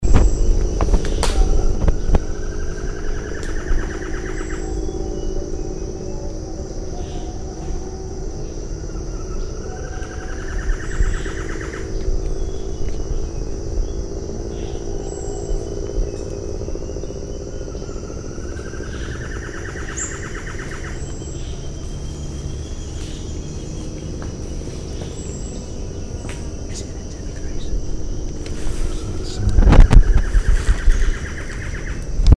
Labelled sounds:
Common Paradise Kingfisher (Tanysiptera galatea)
- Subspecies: nais
- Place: Ambon, Indonesia
- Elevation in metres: 60
- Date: 2019-07-01 08:00